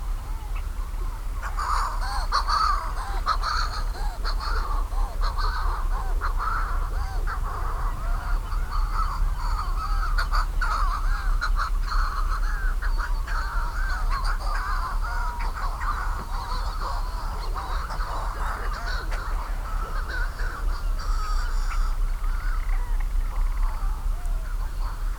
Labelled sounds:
Manx Shearwater (Puffinus puffinus)
- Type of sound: flight call
- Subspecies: puffinus
- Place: Marloes and St. Brides, Pembrokeshire, Wales, United Kingdom
- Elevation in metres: 30
- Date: 2016-05-16 04:04
- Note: Manx shearwater flight calls ... not filtered ... open lavalier mics clipped to sandwich box lid on bag ... background noise ... birds leaving their burrows ... time edited from longer recording